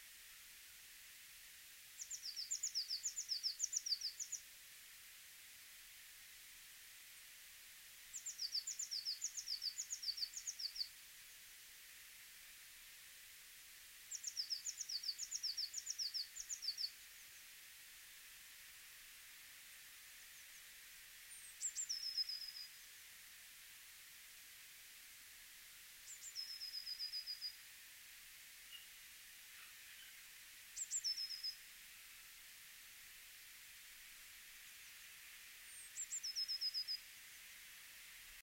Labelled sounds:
Eurasian Blue Tit (Cyanistes caeruleus)
- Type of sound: song